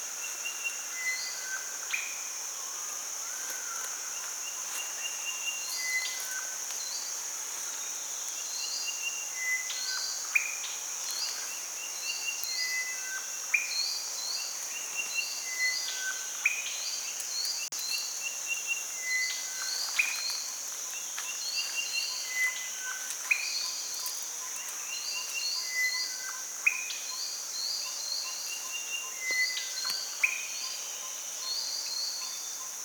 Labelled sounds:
Yellow-bellied Wattle-eye (Platysteira concreta)
- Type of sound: song